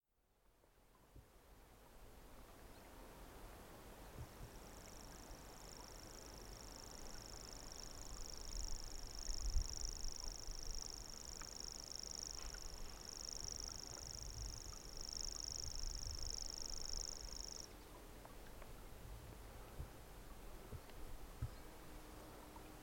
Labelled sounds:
Common Grasshopper Warbler (Locustella naevia)
- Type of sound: song
- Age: adult
- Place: Derrycassan, Ireland
- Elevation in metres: 20
- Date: 2020-07-08 12:00
- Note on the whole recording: Singing to playback from emergent bramble stem in damp, unimproved field